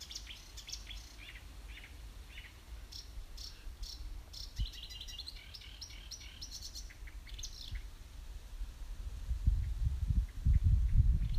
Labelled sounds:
Marsh Warbler (Acrocephalus palustris)
- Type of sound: song